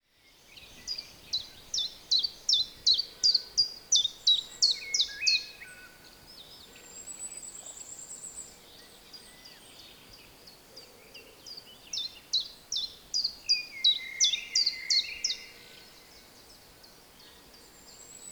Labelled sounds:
Common Chiffchaff (Phylloscopus collybita)
- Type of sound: song
- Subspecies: collybita
- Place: La Fage-Saint-Julien, Lozère, Languedoc-Roussillon Midi-Pyrénées, France
- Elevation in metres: 1200
- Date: 2016-06-05 12:00